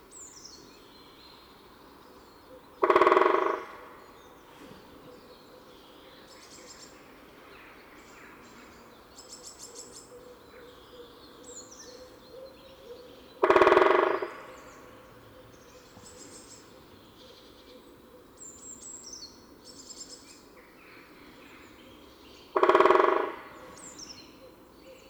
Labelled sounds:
Great Spotted Woodpecker (Dendrocopos major)
- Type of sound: drumming